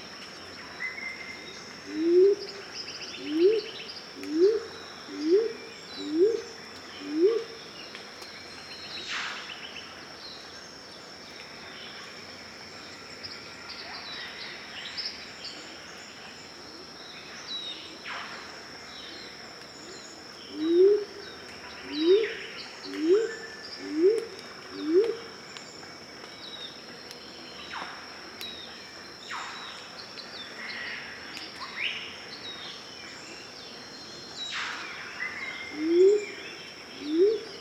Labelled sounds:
Superb Fruit Dove (Ptilinopus superbus)
- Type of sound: song